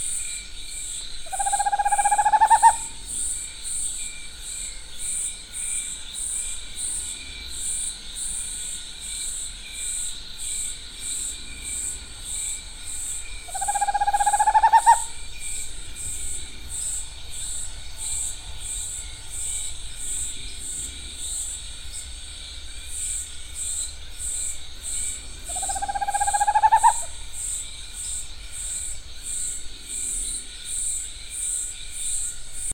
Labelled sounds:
Tropical Screech Owl (Megascops choliba)
- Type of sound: song